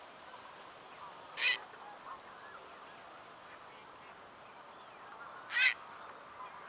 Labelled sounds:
Grey Heron (Ardea cinerea)
- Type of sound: flight call
- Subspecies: cinerea
- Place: Natuurgebied Willeskop. (near Oudewater), Oudewater, Utrecht, Netherlands
- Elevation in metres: 0
- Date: 2019-09-28 8:00